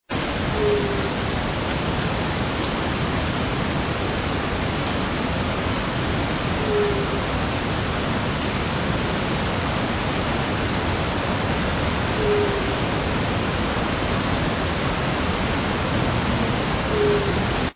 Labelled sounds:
Lined Quail-Dove (Zentrygon linearis)
- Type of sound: song
- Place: Monumento Natural Cerro Maria Lionza, Yaracuy, Venezuela
- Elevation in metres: 700
- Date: 2019-02-10 11:49